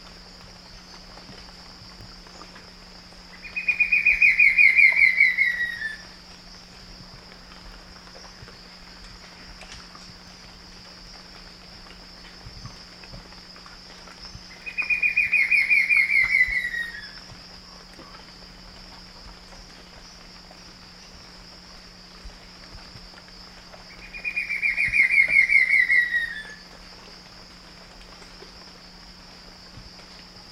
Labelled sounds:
Amazonian Barred Woodcreeper (Dendrocolaptes certhia)
- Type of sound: song
- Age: adult
- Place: Arredores da cidade, Parauapebas-PA, Pará, Brazil
- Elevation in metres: 170
- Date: 2021-03-21 07:26